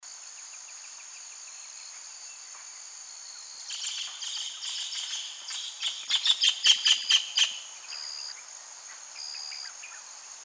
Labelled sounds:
White-throated Kingfisher (Halcyon smyrnensis)
- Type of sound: flight call
- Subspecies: gularis
- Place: New Bataan, Compostela Valley, Davao Region, Philippines
- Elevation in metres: 1200
- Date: 2020-02-12 16:07